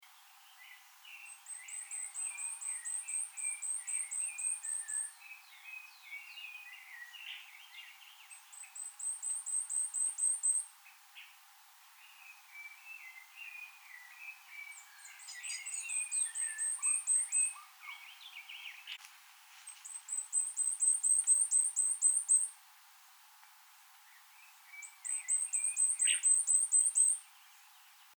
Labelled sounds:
Fawn-breasted Tanager (Pipraeidea melanonota)
- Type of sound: call
- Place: Pró Mata PUCRS, São Francisco de Paula, Brazil
- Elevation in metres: 950
- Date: 2014-11-18 18:00